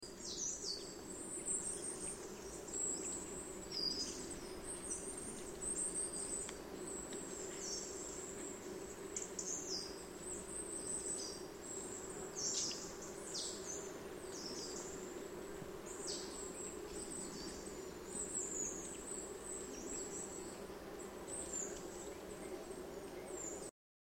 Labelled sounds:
Common Firecrest (Regulus ignicapilla)
- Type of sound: call
- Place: Prémillieu, Ain, Auvergne-Rhône-Alpes, France
- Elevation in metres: 900
- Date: 2017-10-14 09:30